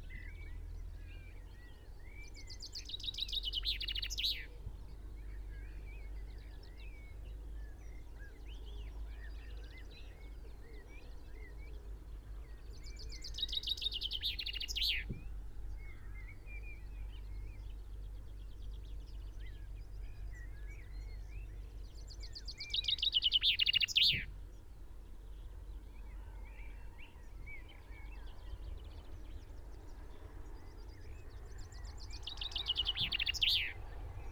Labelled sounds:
Common Chaffinch (Fringilla coelebs)
- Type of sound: song